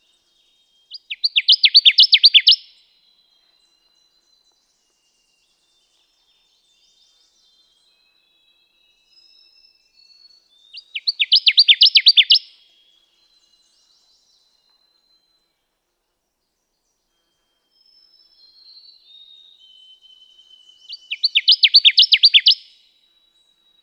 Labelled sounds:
Connecticut Warbler (Oporornis agilis)
- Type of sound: song